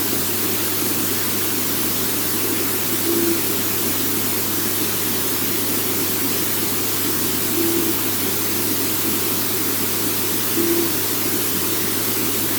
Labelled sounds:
Long-eared Owl (Asio otus)
- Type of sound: song